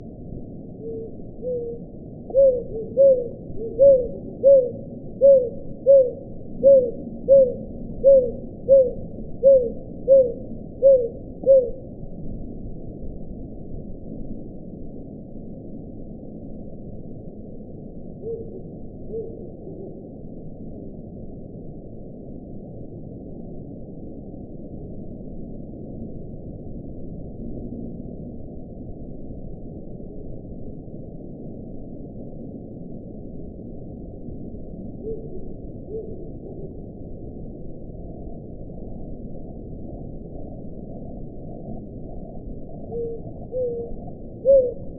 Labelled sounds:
Narina Trogon (Apaloderma narina)
- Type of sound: song
- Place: Mbatamila, Mecula, Niassa, Mozambique
- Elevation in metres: 480
- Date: 2016-12-08 04:35